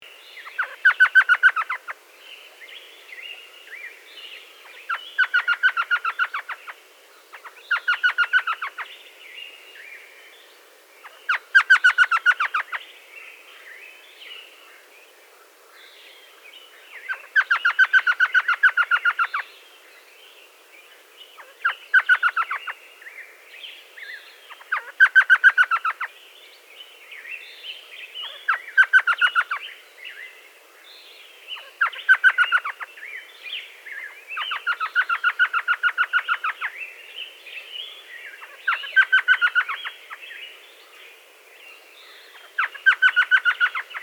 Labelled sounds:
Elf Owl (Micrathene whitneyi)
- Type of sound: song
- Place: Cave Creek, Cochise Co., Arizona, United States
- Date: 2009-05-31 04:00